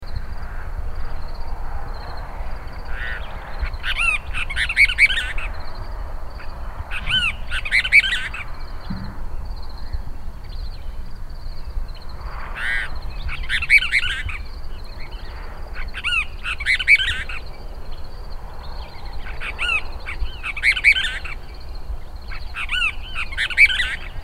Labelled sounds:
Cassin's Kingbird (Tyrannus vociferans)
- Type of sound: dawn song
- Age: adult
- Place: C St Alley, Penrose, Fremont County, Colorado, United States
- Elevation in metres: 1600
- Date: 2020-05-17 04:33
- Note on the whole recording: Dawn or predawn song given from cottonwoods along alleyway. This is only 2 1/2 min of much long recording. Some unavoidable highway noise from US 50